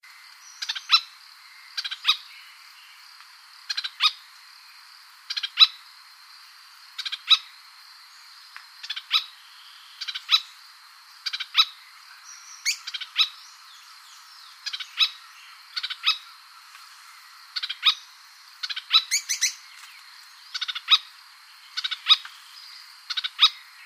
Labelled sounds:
Rufous-capped Spinetail (Synallaxis ruficapilla)
- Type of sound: song
- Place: Waldenor (West REGUA), RJ, Brazil
- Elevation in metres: 300
- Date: 2015-08-25 10:00